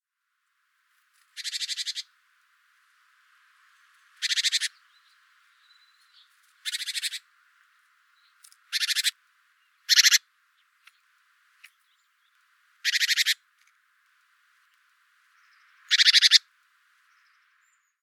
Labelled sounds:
Great Tit (Parus major)
- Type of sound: alarm call
- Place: Germany Heide-Ruesdorf, Dithmarschen, Schleswig-Holstein, Germany
- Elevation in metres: 10
- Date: 2013-02-23 08:16